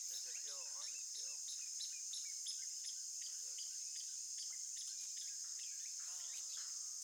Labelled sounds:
Groove-billed Ani (Crotophaga sulcirostris)
- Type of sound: song
- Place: Refugio Bartola, El Castillo, Departamento de Río San Juan, Nicaragua
- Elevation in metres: 70
- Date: 2017-03-11 06:40
- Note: Habitat was marshy reeds ("cane") along edge of river. Recording high-pass filtered